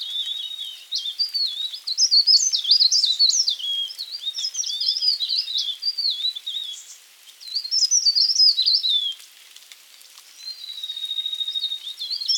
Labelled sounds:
Mountain Leaf Warbler (Phylloscopus trivirgatus)
- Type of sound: song